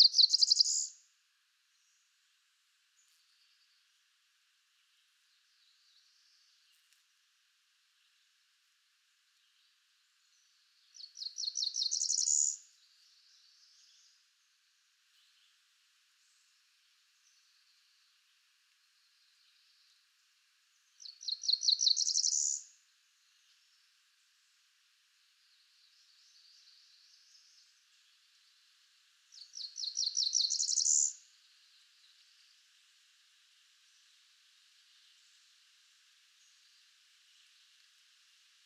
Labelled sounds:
Cerulean Warbler (Setophaga cerulea)
- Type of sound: song